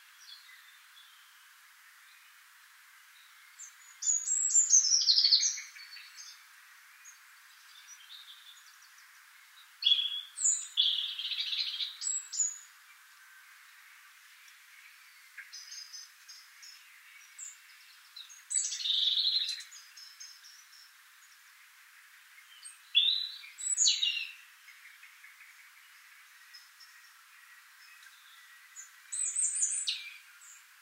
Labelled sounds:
European Robin (Erithacus rubecula)
- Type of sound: song